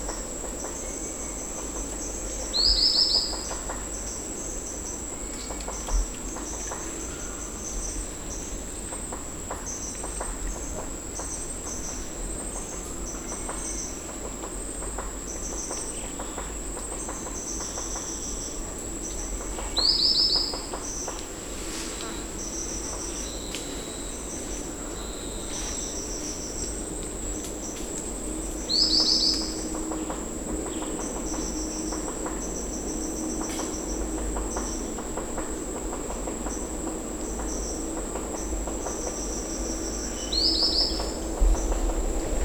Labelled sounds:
White-lored Tyrannulet (Ornithion inerme)
- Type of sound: song
- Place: INIA. Km 25 carretera Iquitos Nauta, Peru
- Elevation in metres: 130
- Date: 2019-07-10 10:00
- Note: Se grabó a la especie en el borde de un varillal. Km 25 de la carretera Iquitos Nauta, Reserva Nacional Allpahuayo Mishana